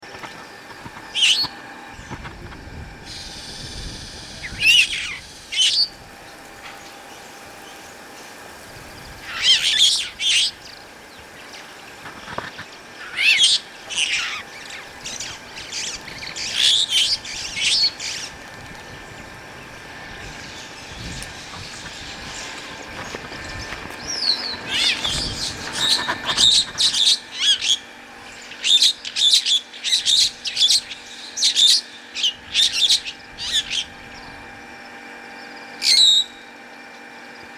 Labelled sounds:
Red-bellied Parrot (Poicephalus rufiventris)
- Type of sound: call
- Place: voi, Kenya
- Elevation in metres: 550
- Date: 2016-11-19 15:00